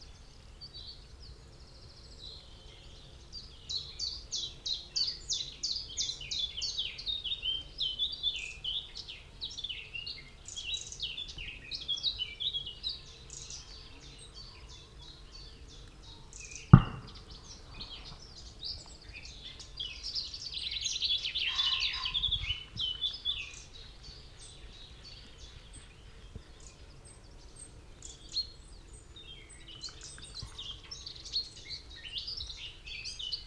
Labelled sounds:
Common Chiffchaff (Phylloscopus collybita)
- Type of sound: song